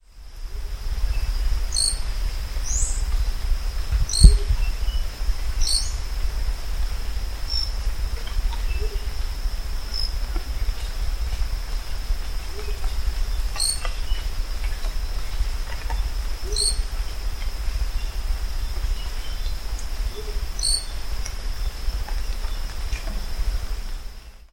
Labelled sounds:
Short-tailed Pygmy Tyrant (Myiornis ecaudatus)
- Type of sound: song
- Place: Darcinópolis, Tocantins, Brazil
- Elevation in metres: 300
- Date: 2016-11-10 07:00